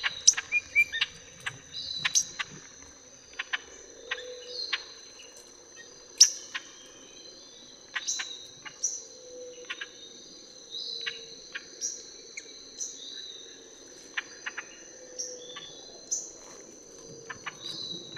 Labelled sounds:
Velvet-fronted Grackle (Lampropsar tanagrinus)